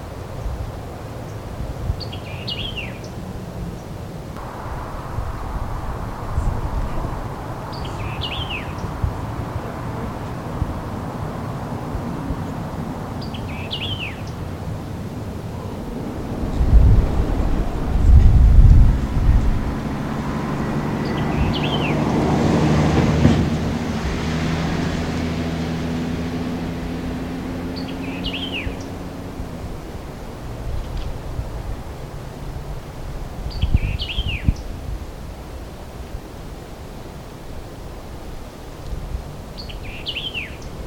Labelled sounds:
White-eyed Vireo (Vireo griseus)
- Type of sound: song